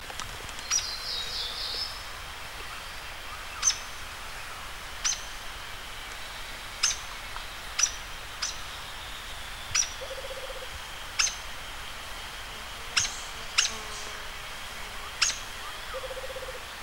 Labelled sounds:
Saffron Toucanet (Pteroglossus bailloni)
- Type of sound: call
- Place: Intervales National Park, Sao Paulo, Brazil
- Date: 2004-08-05 06:15
- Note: ID certainty 80%. (Archiv. tape 330 side B track 10 seq. A)